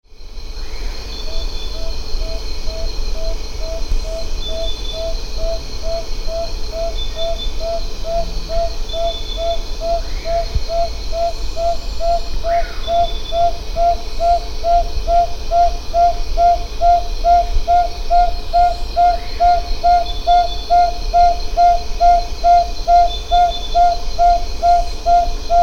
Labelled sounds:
Tawny-bellied Screech Owl (Megascops watsonii)
- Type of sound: song
- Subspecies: usta
- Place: Amazonia Lodge, Alto Madre de Dios, Peru
- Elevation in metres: 550
- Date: 2009-06-04 19:00
- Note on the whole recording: After playback; grey morph